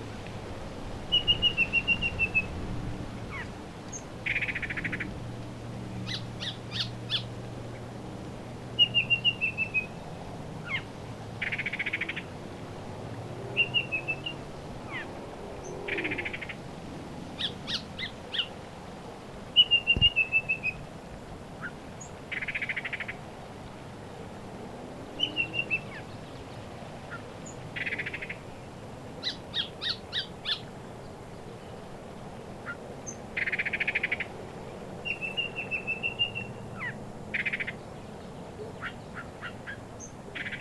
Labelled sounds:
Yellow-breasted Chat (Icteria virens)
- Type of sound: song